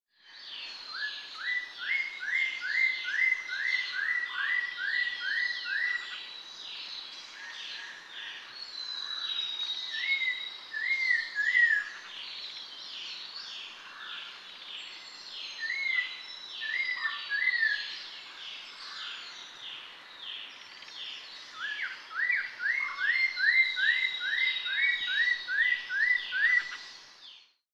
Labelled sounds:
Chestnut-hooded Laughingthrush (Pterorhinus treacheri)
- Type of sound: song
- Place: Mount Kinabalu lower slopes, Sabah, Borneo, Malaysia
- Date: 2017-02-03 06:30